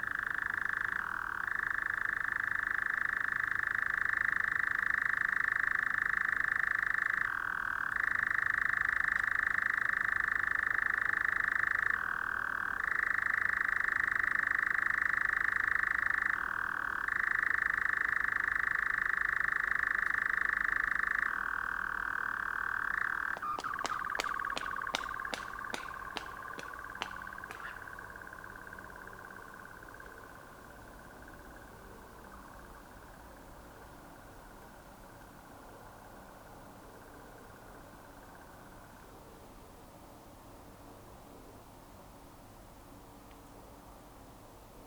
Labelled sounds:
European Nightjar (Caprimulgus europaeus)